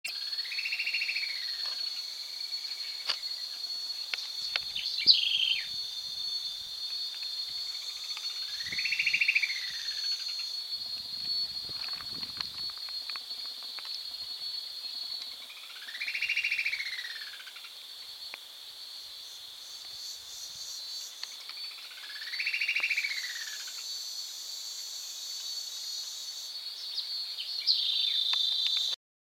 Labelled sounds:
Great Xenops (Megaxenops parnaguae)
- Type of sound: song
- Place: Maracás, Bahia, Brazil
- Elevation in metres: 1000
- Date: 2013-11-29 10:00